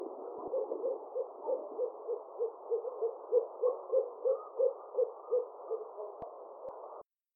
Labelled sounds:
Speckled Pigeon (Columba guinea)
- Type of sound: song
- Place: Bariadi, Shinyanga Region, Tanzania
- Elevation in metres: 1700
- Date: 2018-06-11 10:30